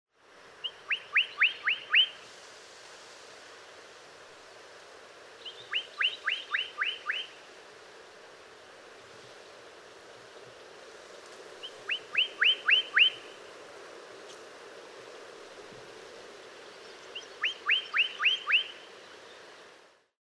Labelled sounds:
Olive Bushshrike (Chlorophoneus olivaceus)